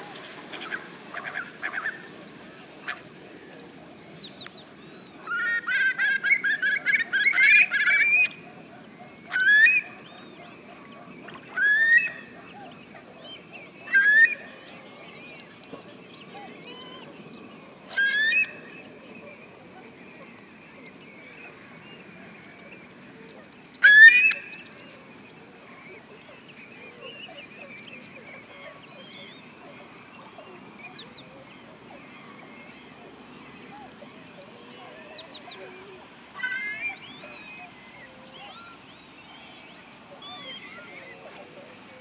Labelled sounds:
Eurasian Curlew (Numenius arquata)
- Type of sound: call, nocturnal flight call
- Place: Radonvilliers, Aube, Grand Est, France
- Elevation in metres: 140
- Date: 2022-01-01 07:30